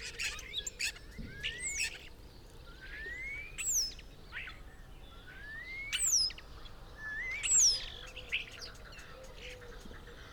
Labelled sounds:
Common Starling (Sturnus vulgaris)